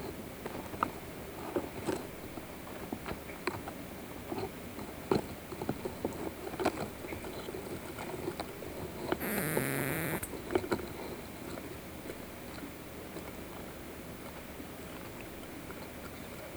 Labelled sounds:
Poecilimon pulcher
- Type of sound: calling song